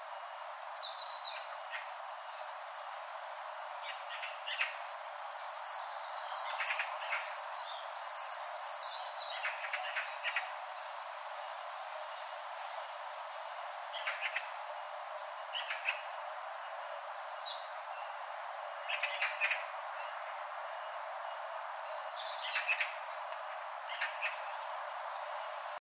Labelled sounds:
Eurasian Magpie (Pica pica)
- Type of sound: call